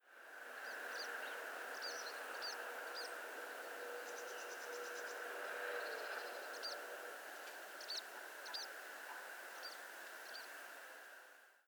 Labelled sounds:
Barn Swallow (Hirundo rustica)
- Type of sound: flight call
- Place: Tychy Hetmańska (near Tychy), Tychy, śląskie, Poland
- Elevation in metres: 260
- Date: 2020-04-15 06:04
- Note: Urban area, high pass filter 2500 Hz 6 dB, ZOOM H1n